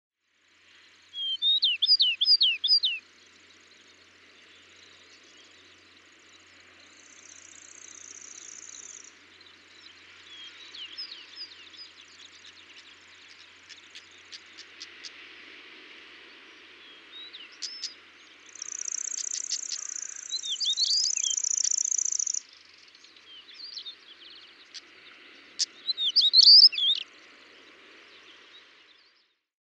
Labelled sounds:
Stejneger's Stonechat (Saxicola stejnegeri)
- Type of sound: song
- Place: Kiritappu area, Hokkaido, Japan
- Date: 2015-06-03 5:00